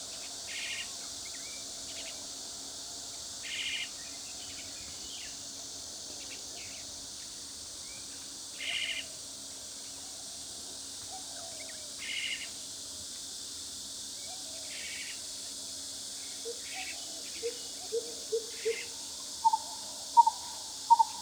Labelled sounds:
Lesser Coucal (Centropus bengalensis)
- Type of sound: song